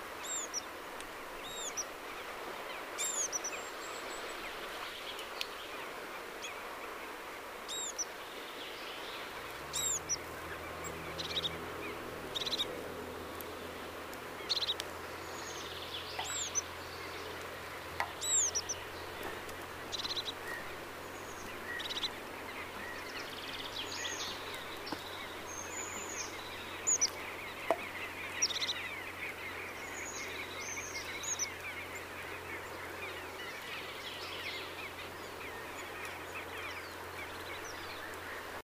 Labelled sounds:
European Crested Tit (Lophophanes cristatus)